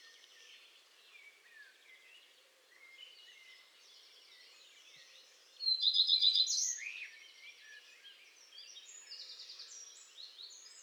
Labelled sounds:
Common Redstart (Phoenicurus phoenicurus)
- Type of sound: song